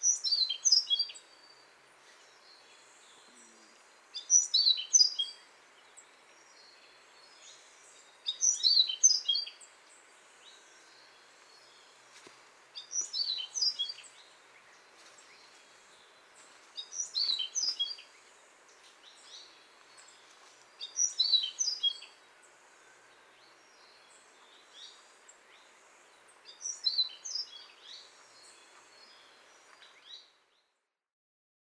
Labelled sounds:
Orange-billed Nightingale-Thrush (Catharus aurantiirostris)
- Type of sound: song